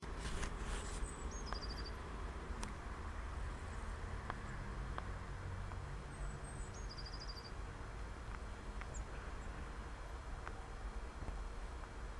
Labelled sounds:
Great Tit (Parus major)
- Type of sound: call, mimicry/imitation
- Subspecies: major
- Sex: male
- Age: adult
- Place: Gmina Kęty (near Kęty), Powiat oświęcimski, Małopolskie, Poland
- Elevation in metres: 280
- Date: 2021-12-30 12:00
- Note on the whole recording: interesting mimicry of Cyanistes caeruleus and Poecile palustris